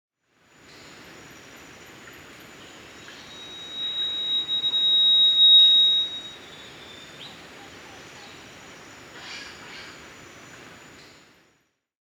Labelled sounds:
Glossy-mantled Manucode (Manucodia ater)
- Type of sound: song
- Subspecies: ater
- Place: near Marandan Weser, Batanta, Indonesia
- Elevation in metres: 30
- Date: 2019-08-24 08:00